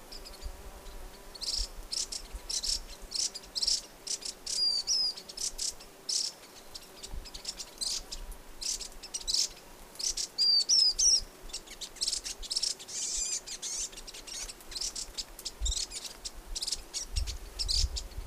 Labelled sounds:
Golden Parrotbill (Suthora verreauxi)
- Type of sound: call